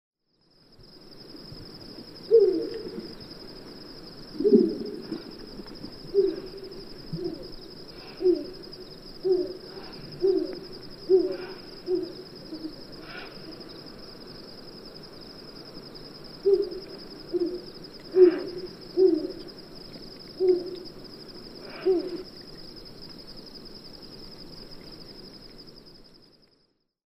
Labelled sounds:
Pharaoh Eagle-Owl (Bubo ascalaphus)
- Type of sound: call
- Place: Birkat Al Mouz, Ad Dakhiliyah Governorate, Oman
- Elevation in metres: 700
- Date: 2023-01-19 19:00